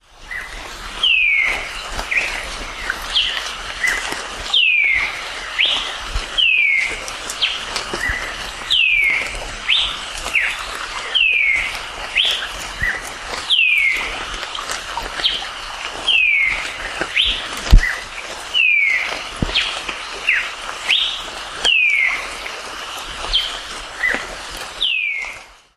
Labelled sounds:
Horsfield's Babbler (Malacocincla sepiaria)
- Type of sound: song
- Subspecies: tardinata
- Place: Johor, Panti Forest Reserve, Bunker Trail, Malaysia
- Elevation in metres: 30
- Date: 2013-04-21 07:30